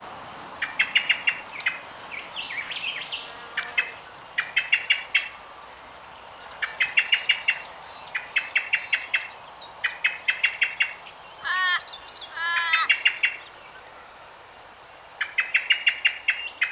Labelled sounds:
Common Blackbird (Turdus merula)
- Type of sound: alarm call
- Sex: male
- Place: Richmond, New South Wales, Australia
- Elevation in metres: 10
- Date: 2016-10-09 08:30
- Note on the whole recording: Male in hedgerow giving alarm calls - Richmond Lowlands